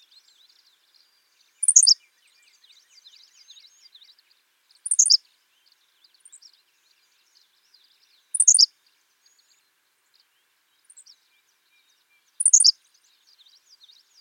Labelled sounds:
Henslow's Sparrow (Centronyx henslowii)
- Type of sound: song